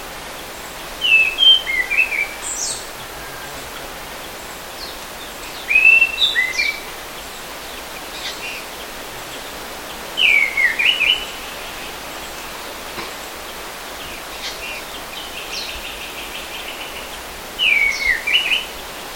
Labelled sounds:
Orange-sided Thrush (Geokichla peronii)
- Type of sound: call, song
- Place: Roti Island, Indonesia
- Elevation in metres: 10
- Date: 2015-07-11 09:00